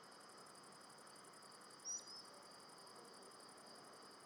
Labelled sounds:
Common Sandpiper (Actitis hypoleucos)
- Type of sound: nocturnal flight call
- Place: Baix Camp (near Riudecols), Tarragona, Catalunya, Spain
- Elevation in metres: 320
- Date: 2020-07-19 03:00